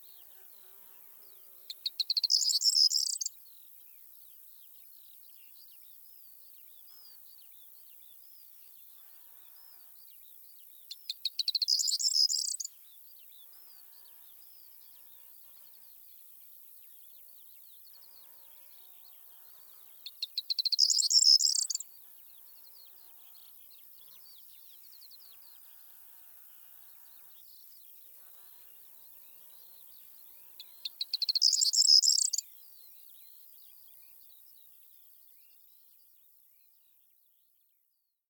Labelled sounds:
Corn Bunting (Emberiza calandra)
- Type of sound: song